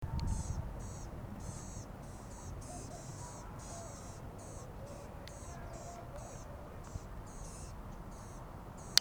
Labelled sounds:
Black-tailed Gnatcatcher (Polioptila melanura)
- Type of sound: begging call
- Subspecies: lucida
- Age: juvenile
- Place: Riverside Park, Yuma, Yuma County, Arizona, United States
- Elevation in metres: 40
- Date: 2015-04-27 15:30
- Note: Family group with fledglings begging for food